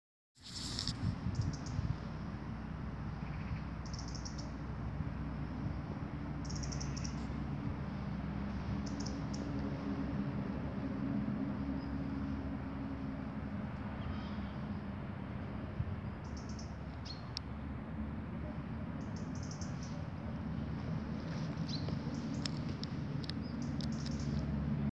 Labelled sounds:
European Robin (Erithacus rubecula)
- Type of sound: alarm call
- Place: Alavi Public Park (near Qom), Qom Province, Iran
- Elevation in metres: 1000
- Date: 2020-11-23 16:30